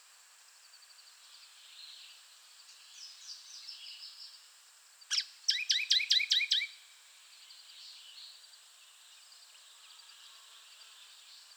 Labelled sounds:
Canyon Towhee (Melozone fusca)
- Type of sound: song